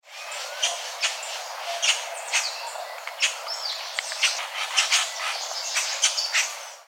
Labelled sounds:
Band-backed Wren (Campylorhynchus zonatus)
- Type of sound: call
- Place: Amatlán de los Reyes, Mexico
- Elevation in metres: 750
- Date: 2016-03-02 07:50